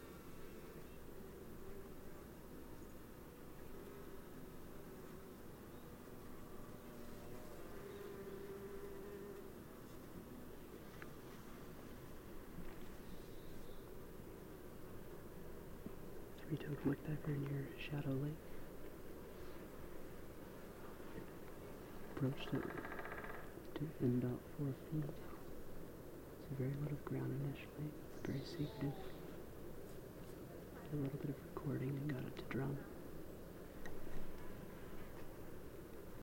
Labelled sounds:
American Three-toed Woodpecker (Picoides dorsalis)